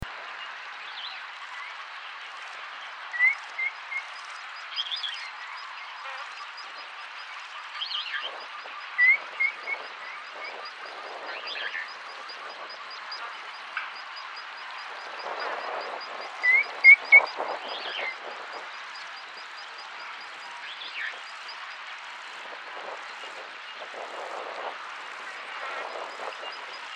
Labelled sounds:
Savile's Bustard (Lophotis savilei)
- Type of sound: call
- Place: Gossas, Fatick Region, Senegal
- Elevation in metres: 30
- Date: 2015-10-10 11:02
- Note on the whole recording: Fairly distant recording, upped with some filtering and volume improvement